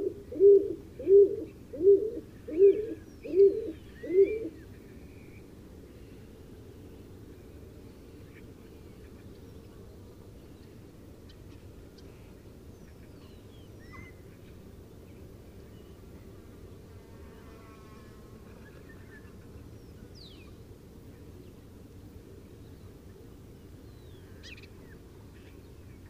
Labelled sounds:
Stock Dove (Columba oenas)
- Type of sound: song